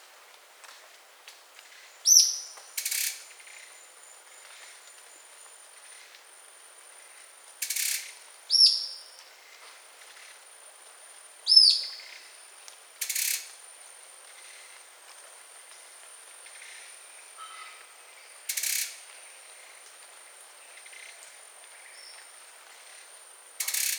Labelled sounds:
Sulphury Flycatcher (Tyrannopsis sulphurea)
- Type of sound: call
- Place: Sani Lodge, Sucumbíos, Ecuador
- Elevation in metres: 240
- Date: 2019-05-27 11:00